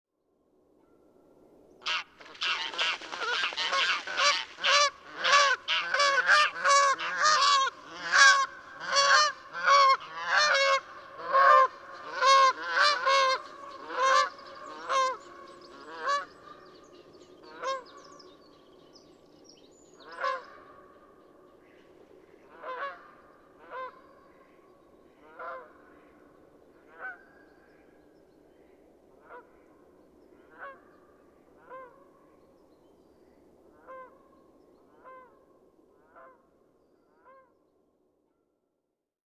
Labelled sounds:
Canada Goose (Branta canadensis)
- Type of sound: call
- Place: Amperna, Brevik, Västergötland, Sweden
- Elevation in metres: 90
- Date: 2015-03-18 17:16